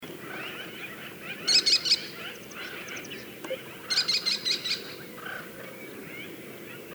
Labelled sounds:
American Kestrel (Falco sparverius)
- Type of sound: alarm call
- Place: Sand Creek Road, Colusa County, California, United States
- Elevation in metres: 140
- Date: 2023-02-10 08:23